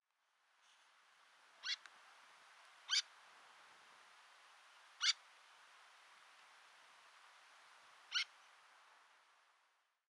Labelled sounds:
Little Tern (Sternula albifrons)
- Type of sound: call, flight call
- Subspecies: albifrons
- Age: adult
- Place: Rockanje, Voorne aan Zee, South Holland, Netherlands
- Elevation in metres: 0
- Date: 2017-06-27 09:34